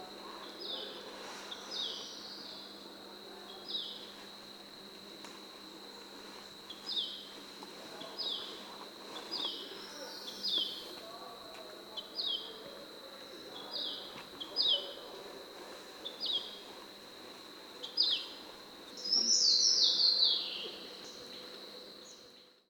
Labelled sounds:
Limestone Leaf Warbler (Phylloscopus calciatilis)
- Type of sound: call, song
- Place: Phong Nha-Ke Bang National Park, Bo Trach District, Quang Binh province, Vietnam
- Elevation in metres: 260
- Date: 2013-01-13 11:35